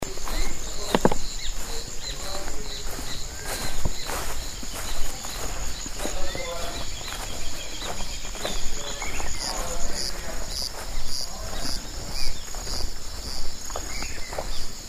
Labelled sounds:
Swainson's Flycatcher (Myiarchus swainsoni)
- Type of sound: dawn song
- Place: Estancia La Sirena, Ruta 40 y 42, San Martin, Corrientes, Argentina
- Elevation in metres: 50
- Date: 2011-11-27